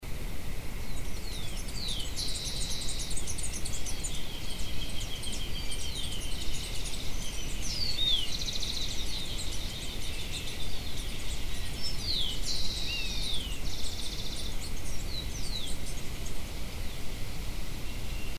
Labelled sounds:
Rufous-browed Conebill (Conirostrum rufum)
- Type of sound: song
- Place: Humedal de Cordoba, Bogota, Cundinamarca, Colombia
- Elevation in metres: 2600
- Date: 2007-08-10 10:30